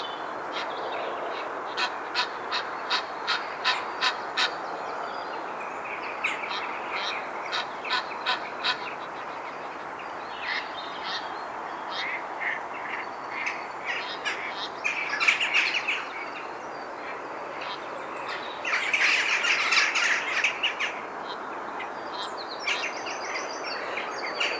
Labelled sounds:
Egyptian Goose (Alopochen aegyptiaca)